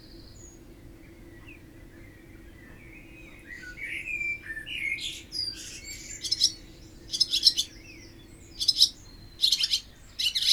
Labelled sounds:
Barn Swallow (Hirundo rustica)
- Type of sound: song